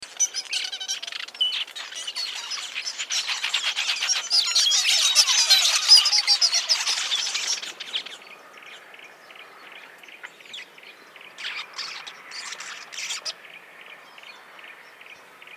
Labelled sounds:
Lesser Masked Weaver (Ploceus intermedius)
- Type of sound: song
- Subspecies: intermedius
- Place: nr Simba Lodge, Tarangire NP, Babati, Manyara Region, Tanzania
- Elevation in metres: 1000
- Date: 2017-10-29 09:06
- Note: Singing from inside a very dense bush in an area of taller trees where several birds may have been breeding. Not near any water. Thanks to James Bradley and James Wolstencroft for assisting with the identification